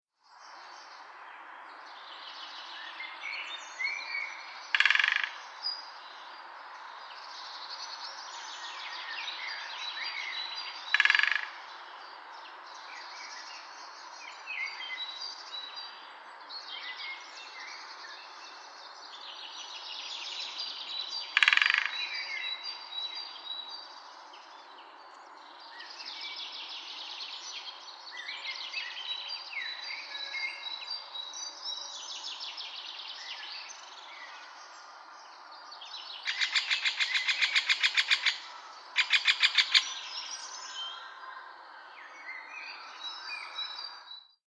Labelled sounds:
Great Spotted Woodpecker (Dendrocopos major)